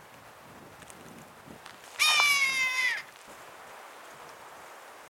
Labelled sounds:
Red-tailed Hawk (Buteo jamaicensis)
- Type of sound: call
- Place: Mosca, Alamosa County, Colorado, United States
- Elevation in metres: 2400
- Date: 2018-04-16 10:15
- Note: An aberrant call by a Red-tailed Hawk